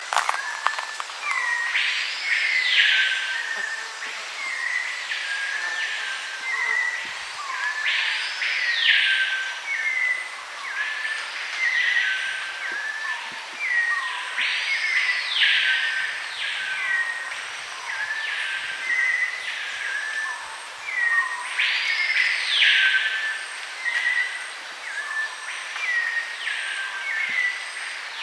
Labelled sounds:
White-necked Thrush (Turdus albicollis)
- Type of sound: song
- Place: Kourou, piste de la Montagne Plomb, French Guiana
- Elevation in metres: 10
- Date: 2018-10-14 11:00